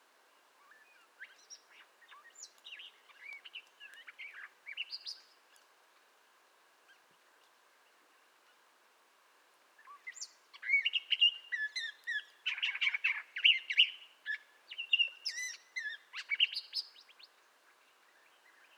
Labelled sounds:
Curve-billed Thrasher (Toxostoma curvirostre)